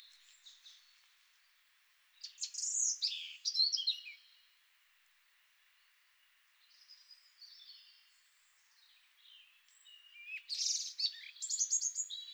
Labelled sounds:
European Robin (Erithacus rubecula)
- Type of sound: imitation, song
- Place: F44 - LA-CHAPELLE-SUR-ERDRE, center, France
- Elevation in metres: 30
- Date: 2024-01-04 08:00
- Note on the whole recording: mimicry common Chaffinch, song thrush, cetti's warbler, eurasian blackbird and more